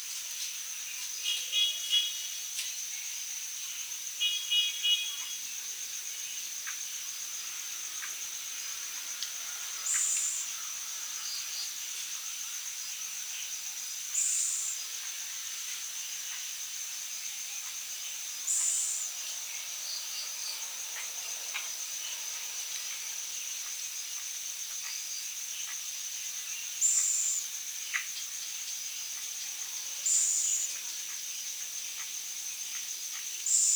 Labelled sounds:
Sunda Scops Owl (Otus lempiji)
- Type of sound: begging call
- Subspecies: lempiji
- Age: juvenile
- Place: Kecamatan Pakem, Kabupaten Sleman, Daerah Istimewa Yogyakarta, Indonesia
- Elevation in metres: 460
- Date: 2023-09-16 21:12
- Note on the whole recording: Same family as XC831551. A fledging begging for food. High pitch filter at 4000hz 12dB, normalized to -3dB, noise